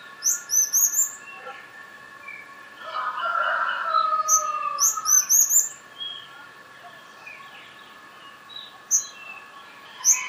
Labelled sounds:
Crowned Slaty Flycatcher (Griseotyrannus aurantioatrocristatus)
- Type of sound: song